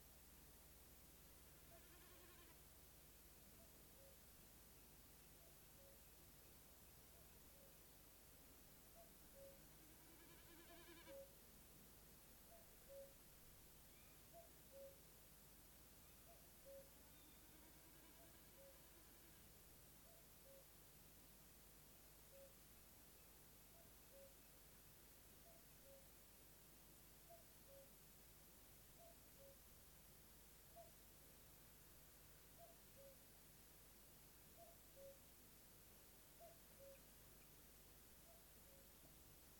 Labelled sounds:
Common Snipe (Gallinago gallinago)
- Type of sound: call, drumming
- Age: adult
- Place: Rùm, Highland Council, Scotland, United Kingdom
- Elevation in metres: 10
- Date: 2021-04-27 03:05